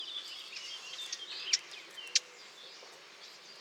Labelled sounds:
Marsh Warbler (Acrocephalus palustris)
- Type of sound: "tek", call
- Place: Gif-sur-Yvette, Essonne, Île-de-France, France
- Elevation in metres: 60
- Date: 2020-05-21 09:00